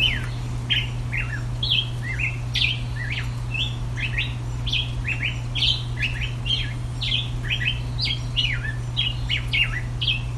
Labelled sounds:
Black-headed Grosbeak (Pheucticus melanocephalus)
- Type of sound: song